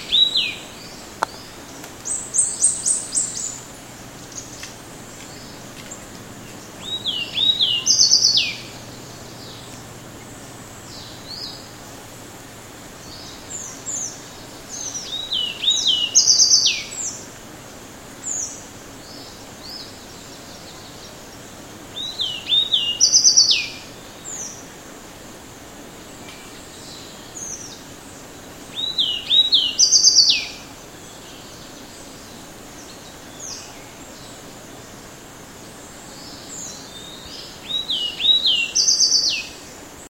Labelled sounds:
Elegant Tit (Pardaliparus elegans)
- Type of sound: song